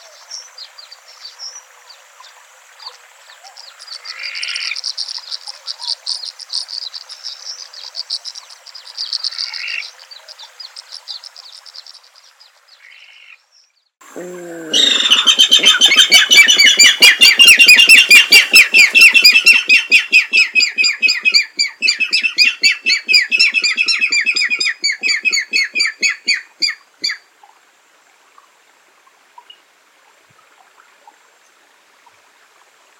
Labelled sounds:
African Rail (Rallus caerulescens)
- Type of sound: call, dog barking, water running, wind noise
- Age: adult
- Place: City of Matlosana (near Potchefstroom), Southern DC, North West, South Africa
- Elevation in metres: 1400
- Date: 2021-05-02 02:30
- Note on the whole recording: This is a longish clip. First part is type of contact call the birds were making. Then the normal loud cackle. I included piece where Lesser Swamp Warbler cluck can be heard, also hiss of Black-winged kite